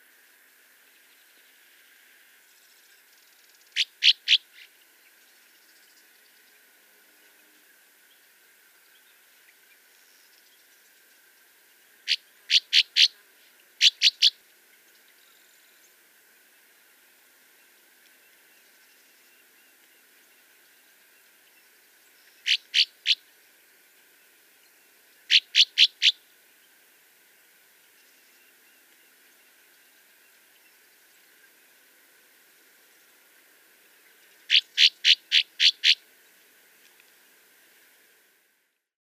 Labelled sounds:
Northern Rough-winged Swallow (Stelgidopteryx serripennis)
- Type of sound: call